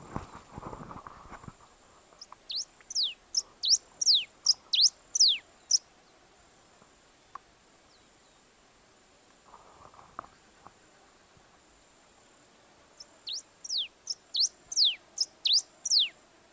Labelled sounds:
Black-and-rufous Warbling Finch (Poospiza nigrorufa)
- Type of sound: song